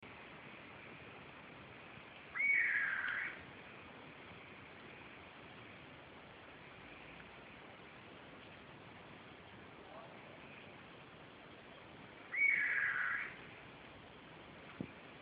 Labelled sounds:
Sri Lanka Frogmouth (Batrachostomus moniliger)
- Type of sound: call
- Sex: female
- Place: Sancordem VP (near Aglote), South Goa, Goa, India
- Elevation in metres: 70
- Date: 2014-01-15 19:00
- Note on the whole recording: The calls were from a dry deciduous forest adjoining a lateritic plateau